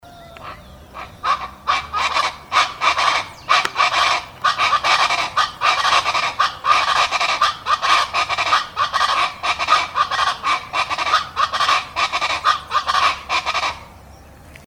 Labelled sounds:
Colombian Chachalaca (Ortalis columbiana)
- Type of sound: song
- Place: Finca Getzemani, Colombia
- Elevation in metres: 1500
- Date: 2020-09-10 16:00
- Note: grupo 4 individuos, no todos vocalizan